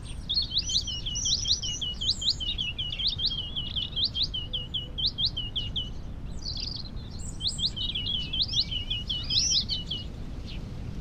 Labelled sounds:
Great Tit (Parus major)
- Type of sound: call